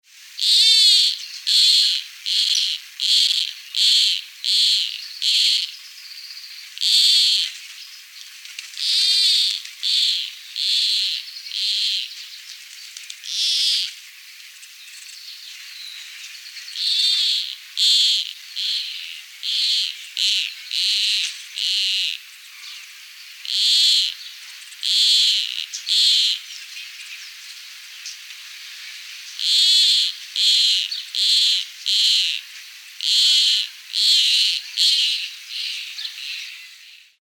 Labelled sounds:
White-tipped Plantcutter (Phytotoma rutila)
- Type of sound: song
- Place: Purmamarca, Jujuy, Argentina